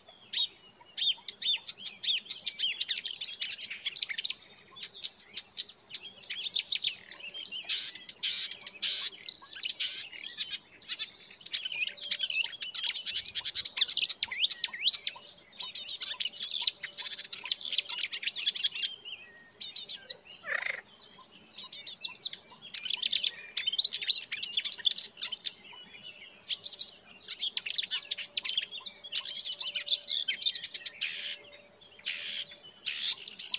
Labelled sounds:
Marsh Warbler (Acrocephalus palustris)